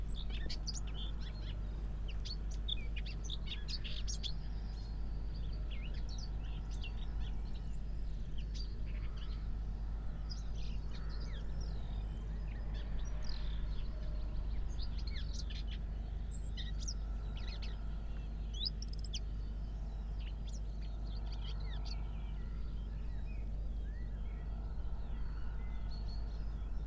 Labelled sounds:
Common Whitethroat (Curruca communis)
- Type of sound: song
- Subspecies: communis
- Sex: male
- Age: adult
- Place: Ryedale District (near West Lutton), North Yorkshire, England, United Kingdom
- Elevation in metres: 90
- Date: 2022-04-18 09:07